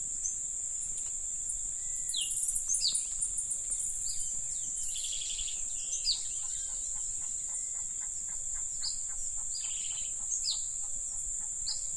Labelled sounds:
Thick-billed Euphonia (Euphonia laniirostris)
- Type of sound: song